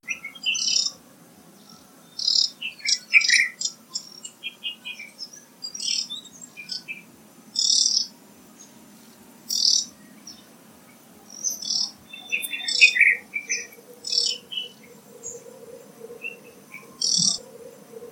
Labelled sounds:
Taiga Flycatcher (Ficedula albicilla)
- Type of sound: call
- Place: Bagdoba, Bankura, West Bengal, India
- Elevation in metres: 30
- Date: 2019-10-28 07:30